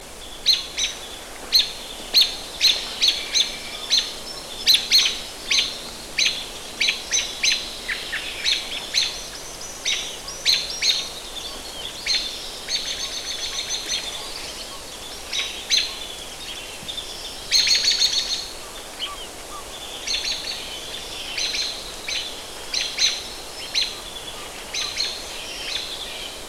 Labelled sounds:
American Robin (Turdus migratorius)
- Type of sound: call
- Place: Cerro El Potosi, Nuevo Leon, Mexico
- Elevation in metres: 2000
- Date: 2000-06-01 14:00
- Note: ID certainty 100%. (Archiv. tape 102 side A track 3 seq. A)